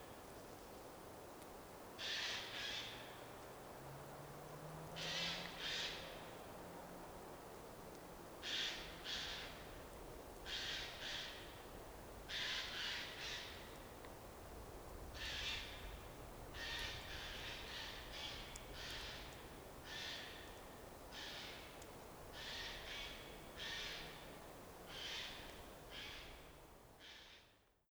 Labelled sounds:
Eurasian Jay (Garrulus glandarius)
- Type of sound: call